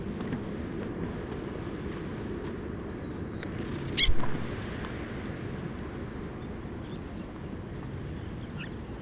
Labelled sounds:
Pin-tailed Snipe (Gallinago stenura)
- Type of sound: alarm call, flight call
- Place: Dubai, Dubai, United Arab Emirates
- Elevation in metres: 0
- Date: 2023-10-15 17:30